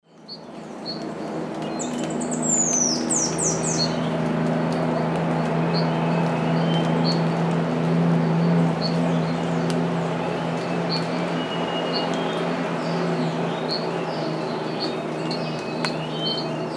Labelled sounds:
Montane Woodcreeper (Lepidocolaptes lacrymiger)
- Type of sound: song
- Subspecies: aequatorialis
- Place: Parque Nacional Podocarpus, San Francisco, Zamora Chinchipe, Ecuador
- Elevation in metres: 2200
- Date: 2014-12-17 06:30